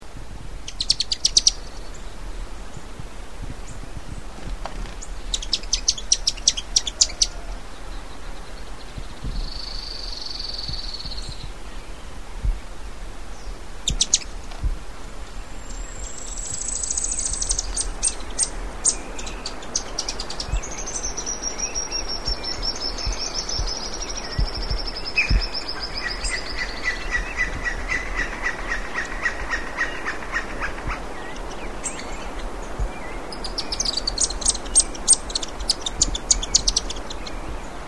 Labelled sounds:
White-bellied Tyrannulet (Serpophaga munda)
- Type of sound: call
- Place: Along road down to the Río Khatu; near Inquisivi, La Paz, Bolivia
- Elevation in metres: 2050
- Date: 1995-09-15 6:30
- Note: After playback. At 2500m